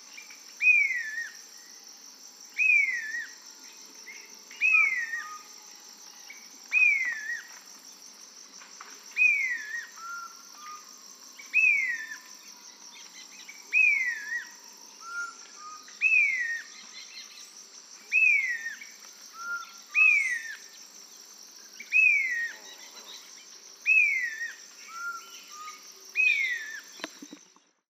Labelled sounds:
Dusky-tailed Flatbill (Ramphotrigon fuscicauda)
- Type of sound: call